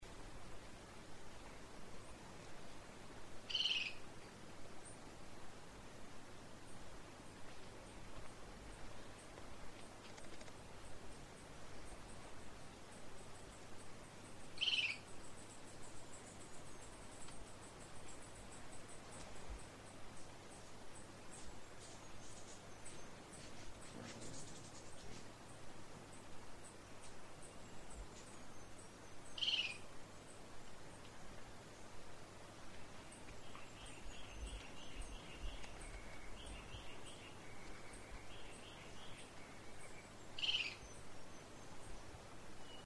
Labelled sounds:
Cinnamon-breasted Tody-Tyrant (Hemitriccus cinnamomeipectus)
- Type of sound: call, song
- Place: below Abra Patricia, Peru
- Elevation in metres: 1840
- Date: 2006-06-05 09:00